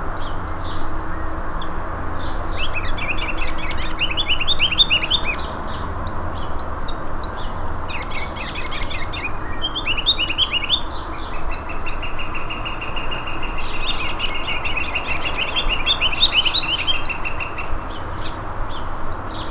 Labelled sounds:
Ruby-crowned Kinglet (Corthylio calendula)
- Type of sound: song